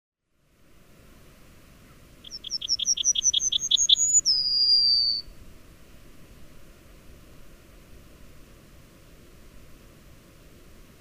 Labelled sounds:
Pine Bunting (Emberiza leucocephalos)
- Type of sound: song
- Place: Issyk Kul, Kyrgyzstan
- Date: 2023-05-21 17:00